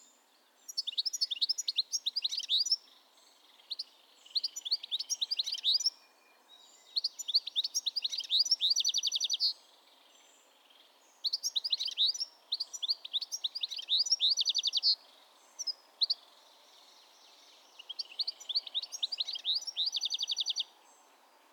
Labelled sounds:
European Goldfinch (Carduelis carduelis)